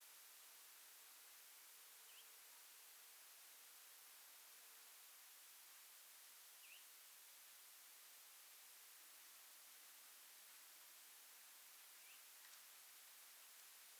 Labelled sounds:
Spotted Redshank (Tringa erythropus)
- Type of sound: flight call
- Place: Arnhem, Arnhem, Gelderland, Netherlands
- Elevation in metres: 40
- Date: 2016-09-15 02:22